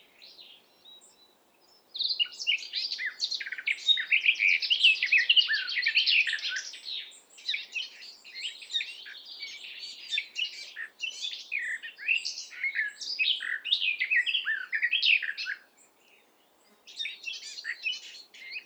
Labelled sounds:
Garden Warbler (Sylvia borin)
- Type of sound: song